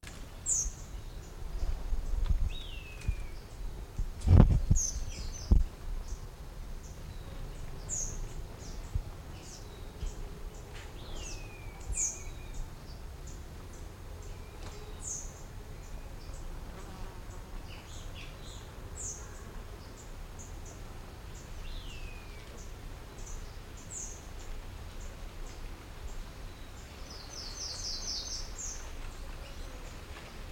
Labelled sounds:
Black-capped Tanager (Stilpnia heinei)
- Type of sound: call
- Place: PNN Sierra Nevada de Santa Marta, San Lorenzo, Santa Marta, Magdalena, Colombia
- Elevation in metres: 1900
- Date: 2003-02-01